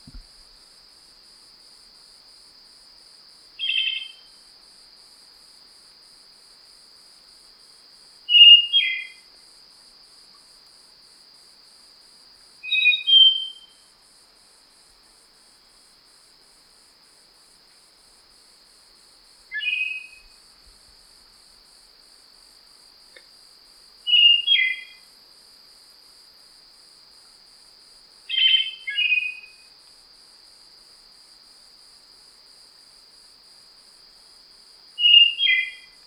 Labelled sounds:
Speckled Nightingale-Thrush (Catharus maculatus)
- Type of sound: song
- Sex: male
- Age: adult
- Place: Florida, Departamento de Santa Cruz, Bolivia
- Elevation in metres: 1800
- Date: 2021-03-10 17:15